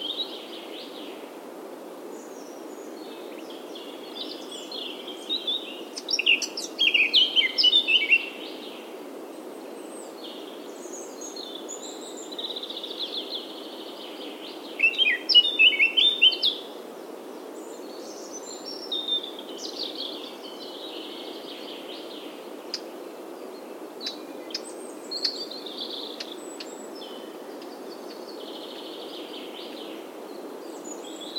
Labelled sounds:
Eurasian Blackcap (Sylvia atricapilla)